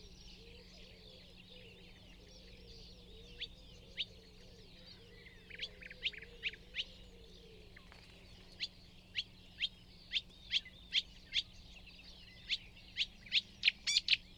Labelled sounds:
Marsh Warbler (Acrocephalus palustris)
- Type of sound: song